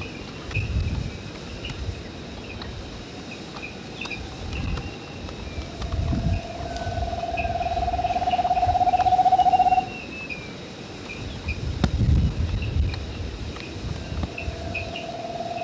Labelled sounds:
Undulated Antpitta (Grallaria squamigera)
- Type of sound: song